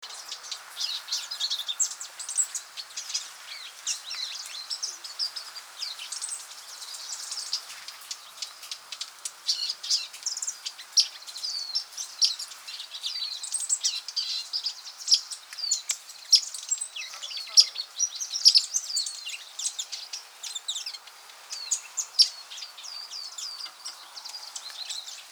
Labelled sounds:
Palestine Sunbird (Cinnyris osea)
- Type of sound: call, song
- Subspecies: osea
- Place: Wadi Darbat, Dhofar, Oman
- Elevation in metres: 280
- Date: 2018-01-28 12:00